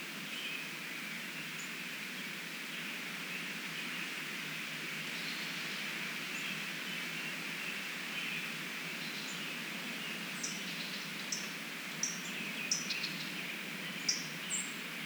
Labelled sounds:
Louisiana Waterthrush (Parkesia motacilla)